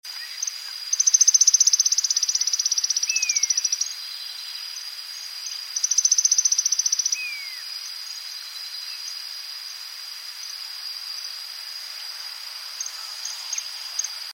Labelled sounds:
African Firefinch (Lagonosticta rubricata)
- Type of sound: call
- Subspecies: rubricata
- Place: Blyde River Canyon Nature Reserve, South Africa
- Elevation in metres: 1200
- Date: 2009-12-31 11:51